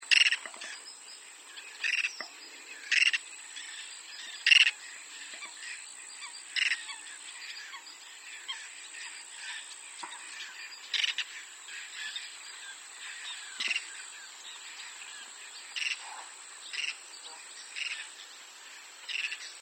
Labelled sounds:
Whiskered Tern (Chlidonias hybrida)
- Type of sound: flight call
- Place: Delta de l'Ebre, Tarragona, Catalonia, Spain
- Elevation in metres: 0
- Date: 2014-07-18 21:15
- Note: Adult in flight near a colony